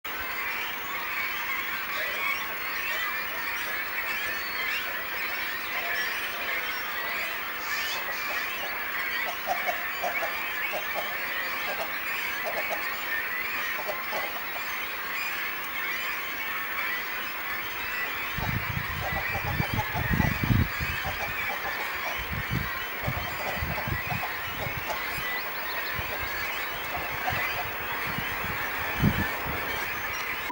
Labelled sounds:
Great Cormorant (Phalacrocorax carbo)
- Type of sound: breeding colony
- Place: Juodkrantė, Lithuania
- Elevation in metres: 50
- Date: 2014-05-30 11:00